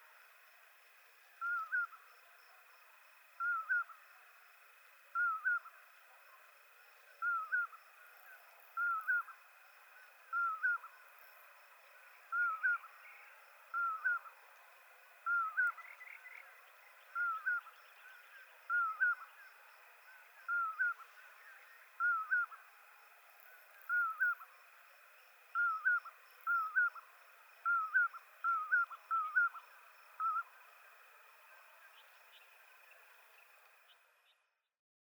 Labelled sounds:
Common Poorwill (Phalaenoptilus nuttallii)
- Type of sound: song